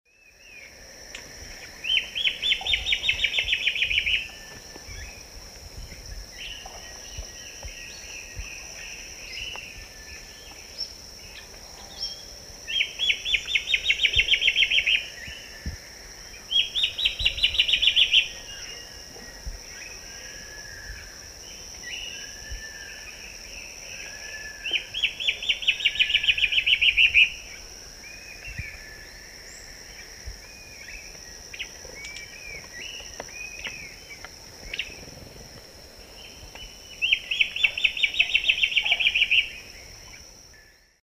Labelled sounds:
Black-chinned Antbird (Hypocnemoides melanopogon)
- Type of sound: duet
- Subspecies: occidentalis
- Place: Sucumbíos: Imuyacocha (Lagartococha), Ecuador
- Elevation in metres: 190